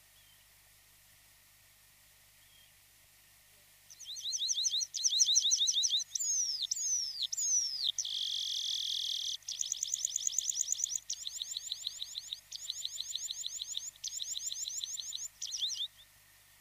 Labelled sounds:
Red-throated Pipit (Anthus cervinus)
- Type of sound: song